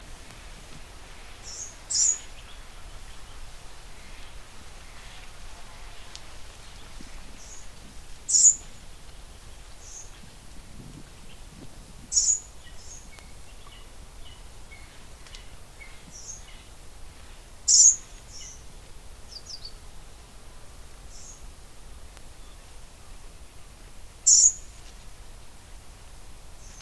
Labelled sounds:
Golden-browed Warbler (Basileuterus belli)
- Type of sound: call
- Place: Cerro San Felipe (La Cumbre), Oaxaca 2600 -, Mexico
- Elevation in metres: 2800
- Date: 2001-03-21 09:00